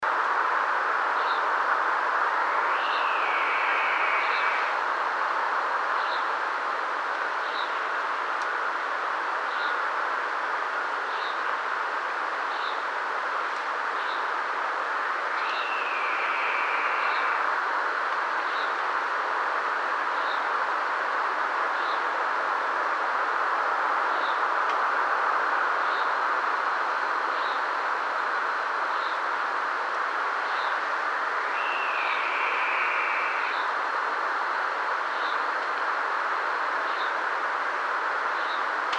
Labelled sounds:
Swallow-tailed Nightjar (Uropsalis segmentata)
- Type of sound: dawn song, song
- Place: Wayqecha Research Station, Manu Road, Peru
- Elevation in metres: 2950
- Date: 2018-05-21 05:29
- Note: Sorry, a bit of a record shot, just evidence of being there and hearing it